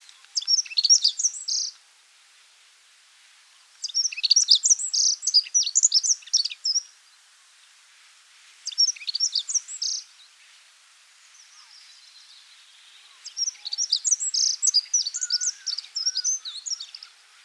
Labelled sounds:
Dunnock (Prunella modularis)
- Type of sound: song
- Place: Bloemendaal, Bloemendaal, Noord-Holland, Netherlands
- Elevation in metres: 0
- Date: 2017-04-13 10:00
- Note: Ich finde diesen Gesang ungewöhnlich deutlich in der "Aussprache", high pass filter used, noise reduction used